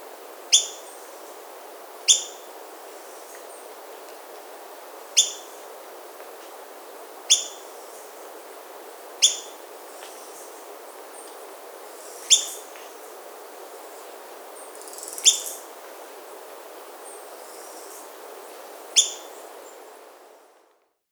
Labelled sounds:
Montane Foliage-gleaner (Anabacerthia striaticollis)
- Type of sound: call
- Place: Cabañas San Isidro, Cosanga, Napo, Ecuador
- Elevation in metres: 2100
- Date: 2017-10-08 16:45